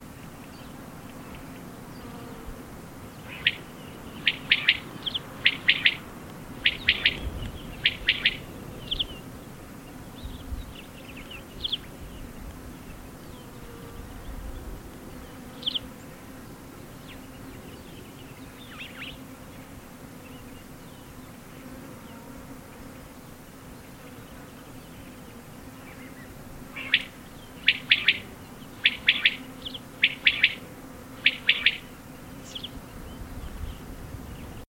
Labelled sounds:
Common Quail (Coturnix coturnix)
- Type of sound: call
- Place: Aberdeen Plain, Western District, Eastern Cape, South Africa
- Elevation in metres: 480
- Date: 2015-09-26 13:00
- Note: A single Common Quail heard calling from a bushy area in the Karoo. No editing in this recording. Calls at the normal intervals